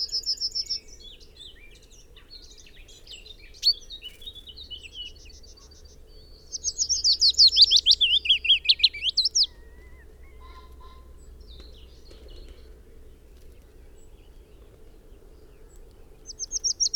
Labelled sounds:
Willow Warbler (Phylloscopus trochilus)
- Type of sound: song